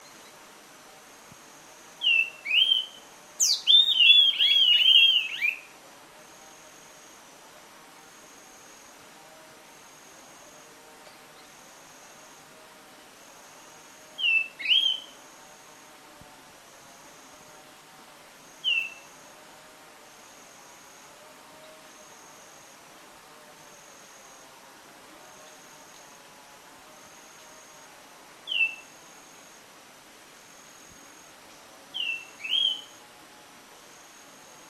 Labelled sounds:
Sumatran Babbler (Pellorneum buettikoferi)
- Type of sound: song
- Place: Landos village, Indonesia
- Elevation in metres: 850
- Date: 2009-02-15 10:00
- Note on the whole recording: Previously uploaded on project Avocet as AV3409. The coordinates, location on map is approximate